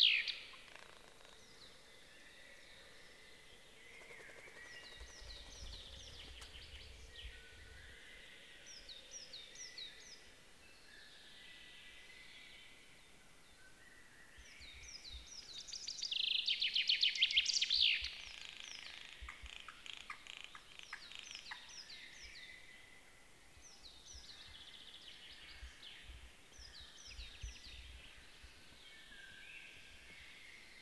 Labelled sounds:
Spotted Nutcracker (Nucifraga caryocatactes)